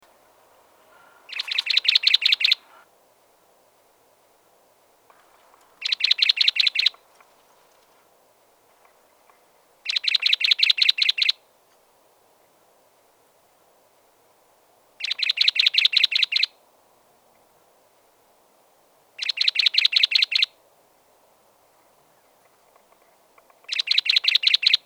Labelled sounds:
Juniper Titmouse (Baeolophus ridgwayi)
- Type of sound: call
- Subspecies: ridgwayi
- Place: Colorado National Monument, Mesa County, Colorado, United States
- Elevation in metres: 2000
- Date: 2015-04-23 11:13